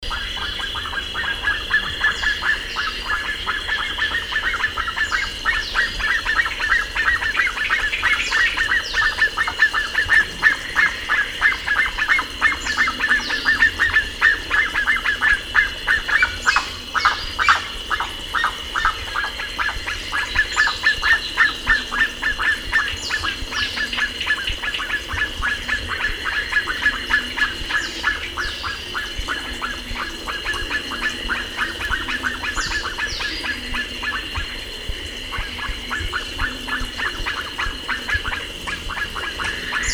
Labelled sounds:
Band-tailed Guan (Penelope argyrotis)
- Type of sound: call
- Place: El Dorado Lodge, Santa Marta, Magdalena, Colombia
- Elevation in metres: 1900
- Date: 2019-06-02 05:08